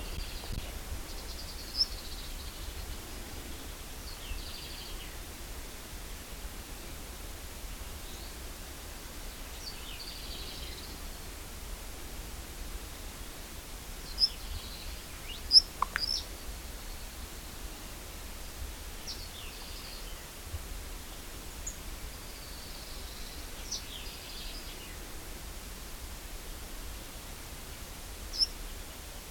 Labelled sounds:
White-winged Black Tyrant (Knipolegus aterrimus)